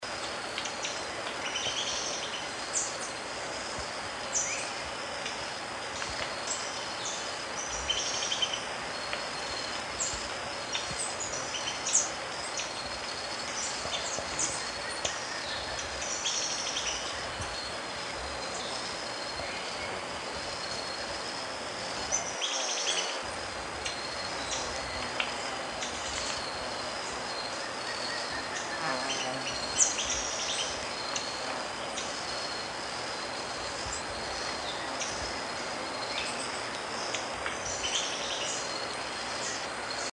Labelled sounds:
Alagoas Tyrannulet (Phylloscartes ceciliae)
- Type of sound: dawn song
- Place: Estação Ecológica de Murici, Murici, Alagoas, Brazil
- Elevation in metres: 580
- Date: 2002-10-12 4:51
- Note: DCB 430-9b